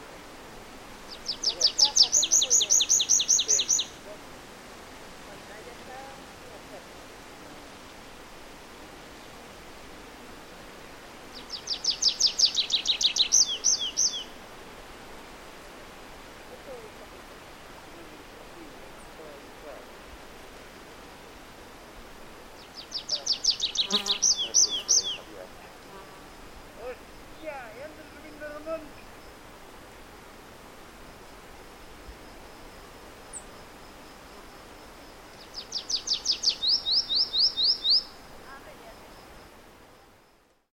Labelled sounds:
Tree Pipit (Anthus trivialis)
- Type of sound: song